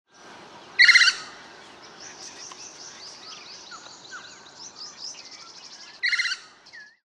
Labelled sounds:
Great Slaty Woodpecker (Mulleripicus pulverulentus)
- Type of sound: Call
- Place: Rishikesh canal road, India
- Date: 2019-04-20 07:00
- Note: Call in flight, harassed by crows